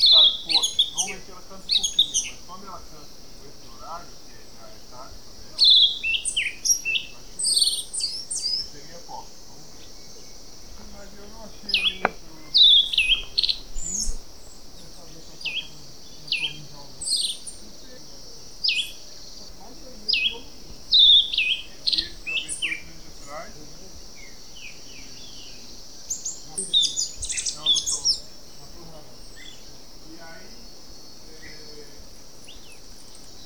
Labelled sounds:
Yellow-legged Thrush (Turdus flavipes)
- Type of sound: song